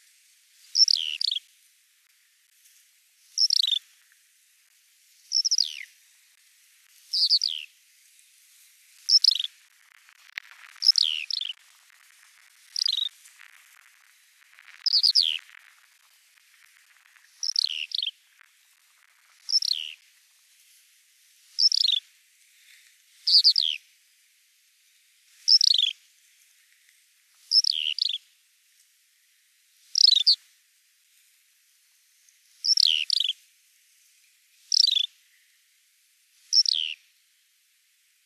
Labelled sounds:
Asian Short-toed Lark (Alaudala cheleensis)
- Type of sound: alarm call
- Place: Ulz Gol, Mongolia
- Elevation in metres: 1000
- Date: 2010-07-31 10:00